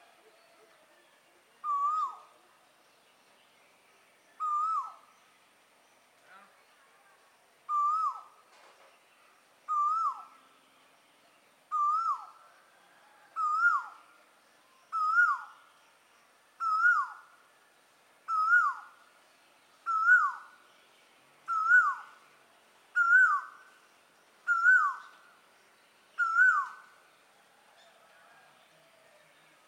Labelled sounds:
Asian Koel (Eudynamys scolopaceus)
- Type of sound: song
- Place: Doi Lang, near Upper Army Checkpoint, Thailand
- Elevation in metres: 2000
- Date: 2020-01-29 08:30